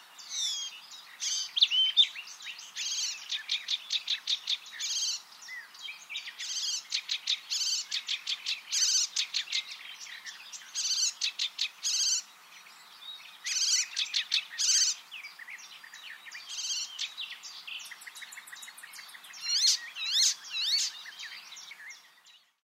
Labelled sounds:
Icterine Warbler (Hippolais icterina)
- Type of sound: Song